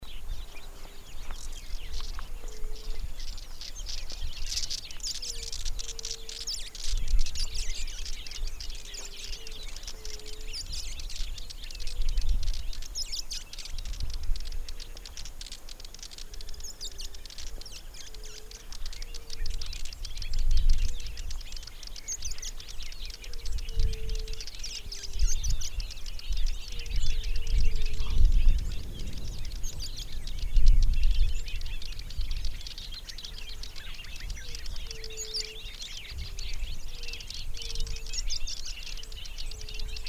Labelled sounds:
Green Kingfisher (Chloroceryle americana)
- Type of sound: song
- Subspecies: mathewsii
- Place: Arrocera Carlen (Colonia Teresa), San Javier, Santa Fe, Argentina
- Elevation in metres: 70
- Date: 2010-03-29
- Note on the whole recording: Perched (two birds)